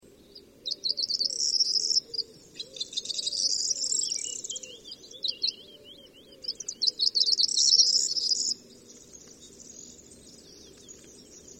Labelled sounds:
Corn Bunting (Emberiza calandra)
- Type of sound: call, song
- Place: Estaràs, La Segarra, Catalunya, Spain
- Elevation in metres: 600
- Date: 2022-04-03 10:00
- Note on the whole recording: Call at : 0:53, 1:02